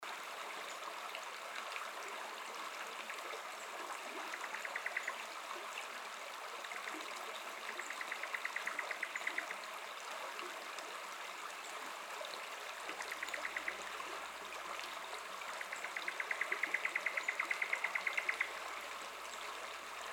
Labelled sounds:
Lewin's Honeyeater (Meliphaga lewinii)
- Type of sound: call
- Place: Royal National Park, New South Wales, Australia
- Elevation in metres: 50
- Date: 2014-03-04 19:00